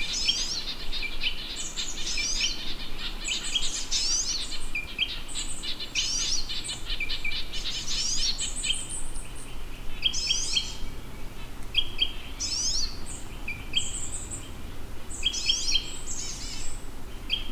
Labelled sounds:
Red Crossbill (Loxia curvirostra)
- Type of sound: call